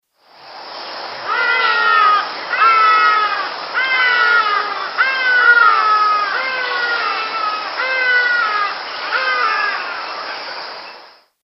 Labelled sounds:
Hadada Ibis (Bostrychia hagedash)
- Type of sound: call
- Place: Kerio Valley, Kenya
- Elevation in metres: 1125
- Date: 2012-03-01 18:30